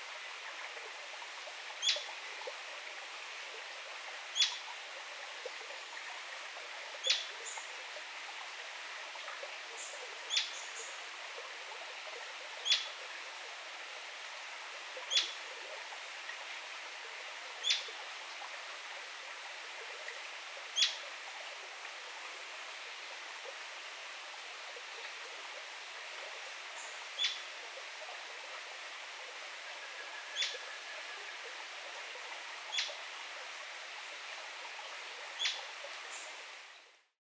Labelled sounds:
Atlantic Royal Flycatcher (Onychorhynchus swainsoni)
- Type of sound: call